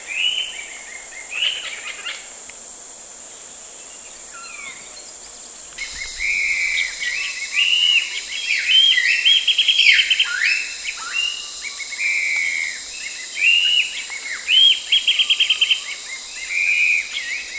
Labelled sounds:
White-breasted Mesite (Mesitornis variegatus)
- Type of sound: song